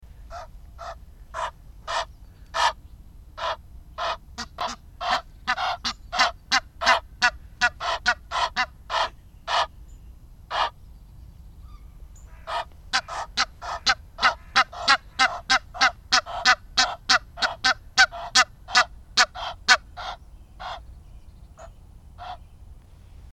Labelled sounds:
Egyptian Goose (Alopochen aegyptiaca)
- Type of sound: call
- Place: Wanstead Park, Greater London, United Kingdom
- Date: 2011-03-05 08:30
- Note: Calls of a pair